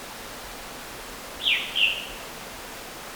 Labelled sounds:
Spot-throat (Modulatrix stictigula)
- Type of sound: call
- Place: Suni camp surroundings, daily trips, Chita Forest, southern Udzungwa Scarp, Tanzania
- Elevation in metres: 1651
- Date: 2019-07-13 12:03